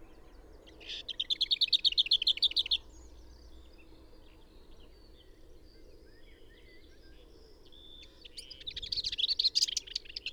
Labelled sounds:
Lesser Whitethroat (Curruca curruca)
- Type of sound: song